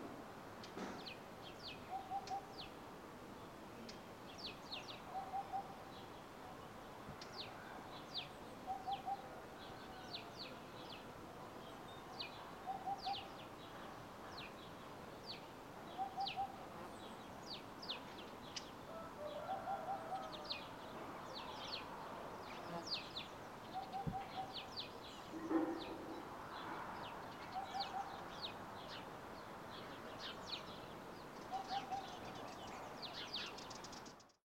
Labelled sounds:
Eurasian Hoopoe (Upupa epops)
- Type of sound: song